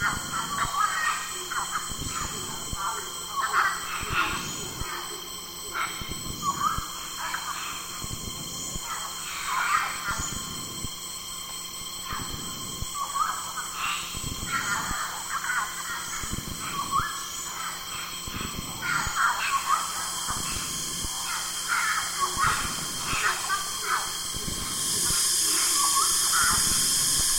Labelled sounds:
Yellow-faced Myna (Mino dumontii)